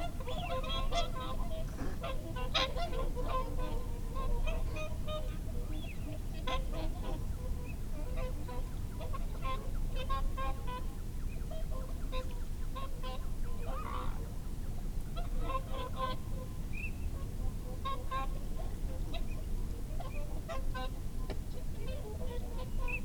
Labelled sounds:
Whooper Swan (Cygnus cygnus)